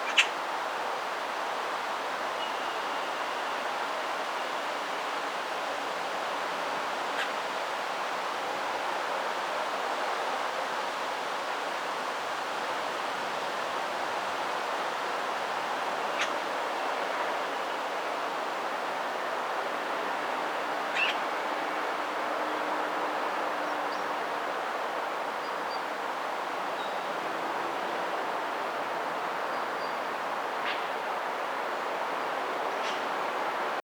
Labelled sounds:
Eurasian Magpie (Pica pica)
- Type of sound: call